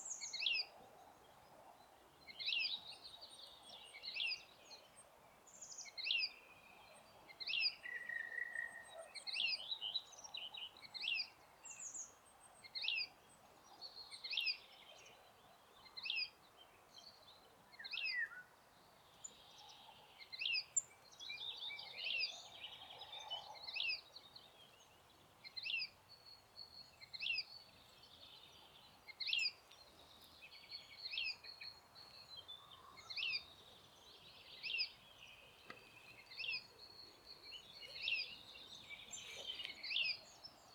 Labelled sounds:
Woodlark (Lullula arborea)
- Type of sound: call
- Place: Oder-Spree (near Erkner), Brandenburg, Germany
- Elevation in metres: 40
- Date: 2020-04-28 10:15